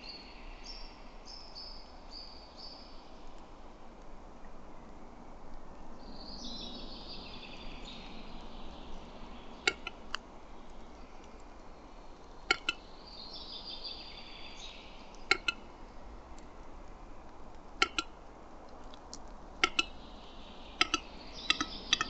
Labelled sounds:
Western Capercaillie (Tetrao urogallus)